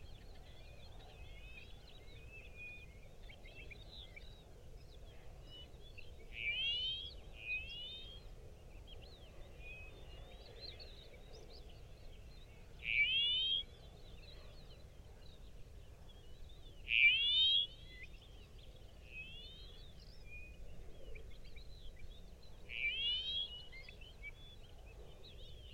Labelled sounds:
Dupont's Lark (Chersophilus duponti)